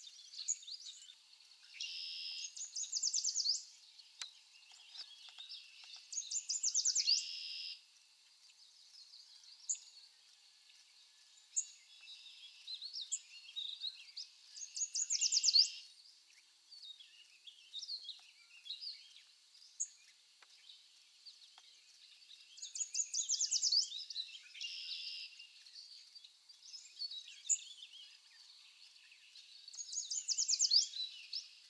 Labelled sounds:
American Yellow Warbler (Setophaga aestiva)